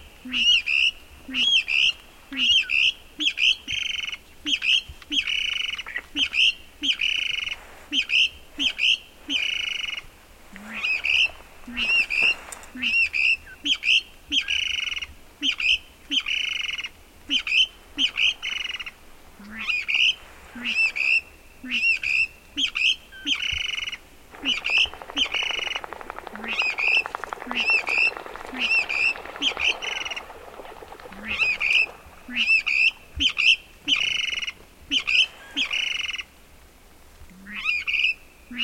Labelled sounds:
Plumbeous Rail (Pardirallus sanguinolentus)
- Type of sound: call